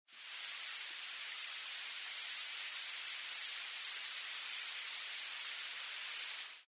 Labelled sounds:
Common Tody-Flycatcher (Todirostrum cinereum)
- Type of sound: song
- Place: Los Guatuzos, Nicaragua
- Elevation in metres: 0
- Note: series of calls/songs